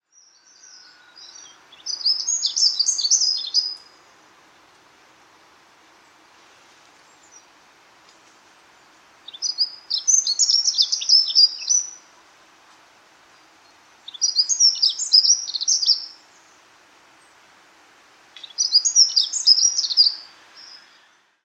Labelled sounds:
Dunnock (Prunella modularis)
- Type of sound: song
- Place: Anne Frankplantsoen, Eindhoven, Noord-Brabant, Netherlands
- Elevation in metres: 20
- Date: 2024-02-28 10:30